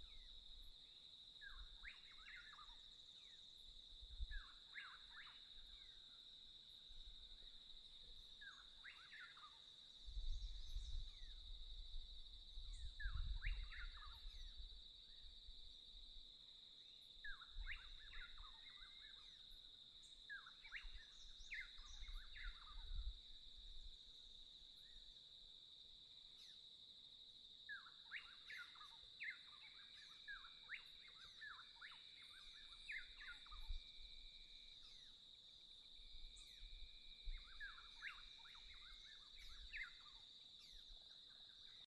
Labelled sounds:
Rosy Thrush-tanager (Rhodinocichla rosea)
- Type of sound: song